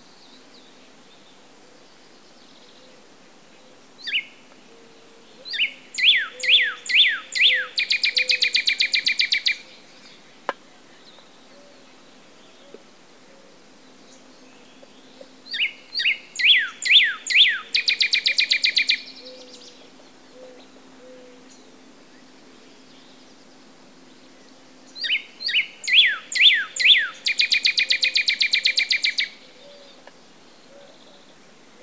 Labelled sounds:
Northern Cardinal (Cardinalis cardinalis)
- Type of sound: song